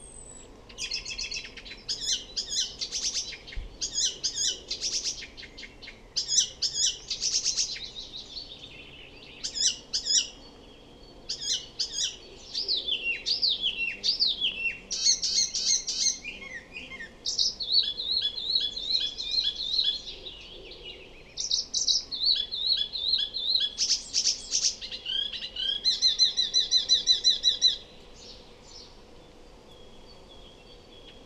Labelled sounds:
Icterine Warbler (Hippolais icterina)
- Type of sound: song
- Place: Hummelstaviken, Trögden, Uppland, Sweden
- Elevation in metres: 0
- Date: 2022-05-22 13:16
- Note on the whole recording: A particularly skilled mimic. Mimics Lanius collurio at 00:42 among many other species. One of two recordings of the same individual collected in the set Härmsångare (Hippolais icterina) som härmar törnskata (Lanius collurio)